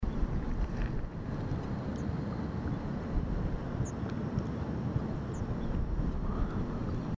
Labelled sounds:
Savannah Sparrow (Passerculus sandwichensis)
- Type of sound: flight call
- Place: Griffith Park (near Los Angeles), Los Angeles County, California, United States
- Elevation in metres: 300
- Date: 2022-10-08 08:30